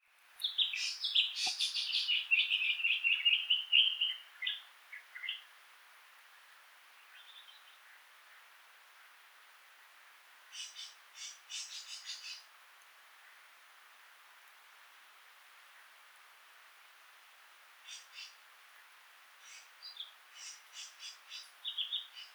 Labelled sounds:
Bronzed Drongo (Dicrurus aeneus)
- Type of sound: call
- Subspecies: aeneus
- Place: Phou Sam Soum (east), Xiangkhouang Province, Laos
- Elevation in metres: 1500
- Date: 2021-01-20 10:45